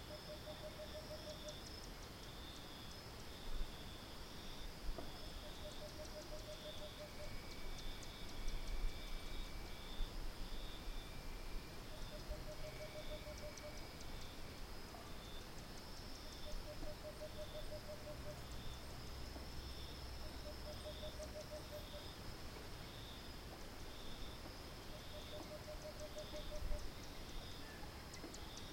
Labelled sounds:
Whiskered Screech Owl (Megascops trichopsis)
- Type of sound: song